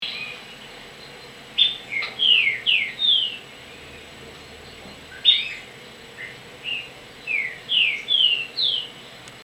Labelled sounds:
Green-winged Saltator (Saltator similis)
- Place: Serra caçador - Laurentino SC, Brazil
- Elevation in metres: 450
- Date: 2008-11-01 17:30